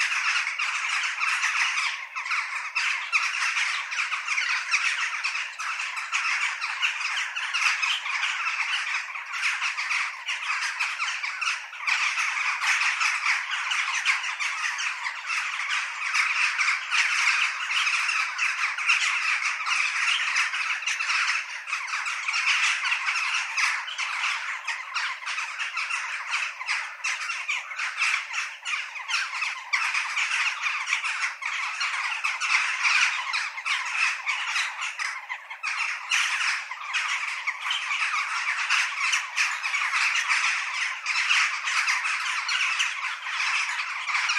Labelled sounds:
Western Jackdaw (Coloeus monedula)
- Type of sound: call